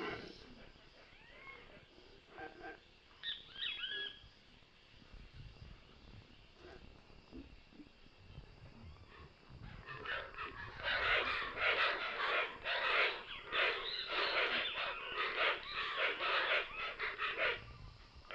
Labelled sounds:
Hoatzin (Opisthocomus hoazin)
- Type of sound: call